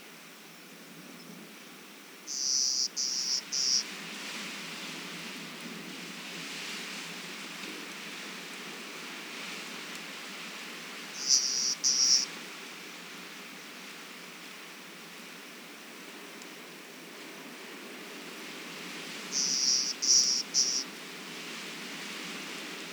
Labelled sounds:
Clay-colored Sparrow (Spizella pallida)
- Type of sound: song